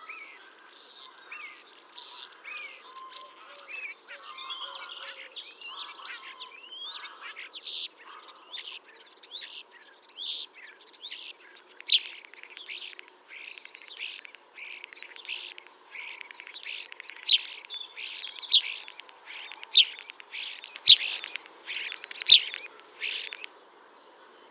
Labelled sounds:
Common Starling (Sturnus vulgaris)
- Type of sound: song